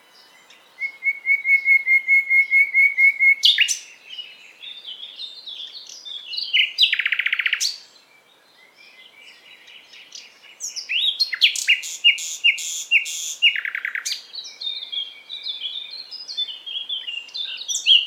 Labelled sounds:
Common Nightingale (Luscinia megarhynchos)
- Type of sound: song